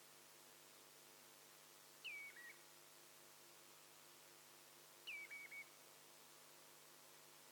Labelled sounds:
Common Redshank (Tringa totanus)
- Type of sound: nocturnal flight call
- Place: Great Britain (near Kintore), Aberdeenshire, Scotland, United Kingdom
- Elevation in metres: 60
- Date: 2021-09-03 00:05